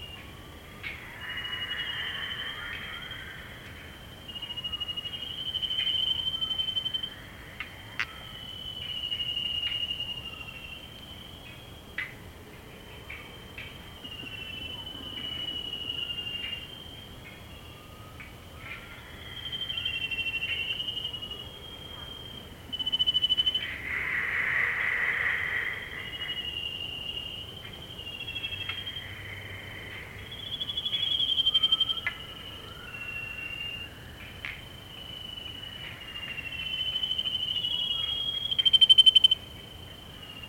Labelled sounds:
Band-tailed Guan (Penelope argyrotis)
- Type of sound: song